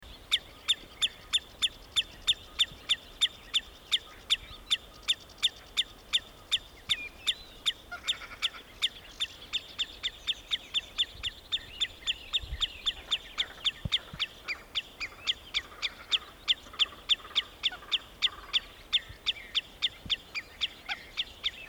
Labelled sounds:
Common Redshank (Tringa totanus)
- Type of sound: alarm call
- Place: Laukvik, Lofoten, Nordland, Norway
- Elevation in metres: 5
- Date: 2010-06-24 6:00